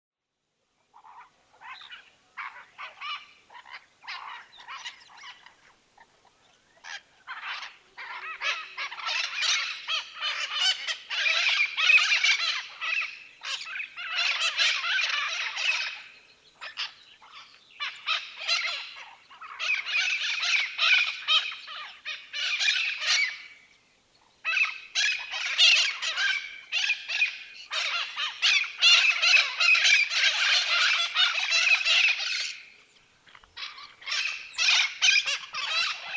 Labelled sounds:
Mitred Parakeet (Psittacara mitratus)
- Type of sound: call
- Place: Serrania de Acambuco (camino al Pozo Tuyunti), Tartagal, Salta, Argentina